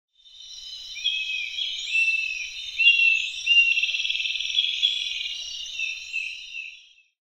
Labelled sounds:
Yellow-billed Jacamar (Galbula albirostris)
- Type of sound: song
- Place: Iracema falls, Presidente Figueiredo, Amazonas, Brazil
- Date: 2006-07-17 06:00
- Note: ID certainty 100%. (Archiv. tape 391 side A track 6 seq. A)